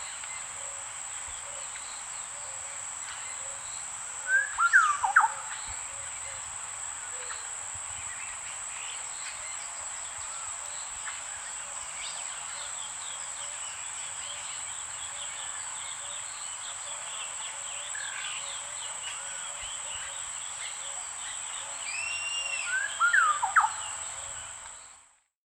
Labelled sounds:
Black-bellied Wren (Pheugopedius fasciatoventris)